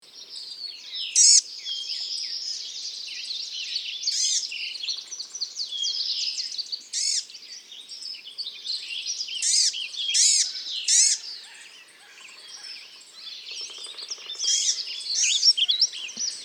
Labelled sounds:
Blue-grey Gnatcatcher (Polioptila caerulea)
- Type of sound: call
- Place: Garberville, Humboldt County, California, United States
- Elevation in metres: 160
- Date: 2014-05-17 06:20